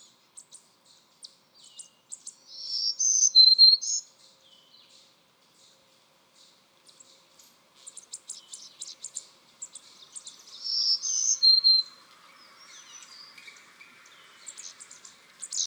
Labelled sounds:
Black-throated Green Warbler (Setophaga virens)
- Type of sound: song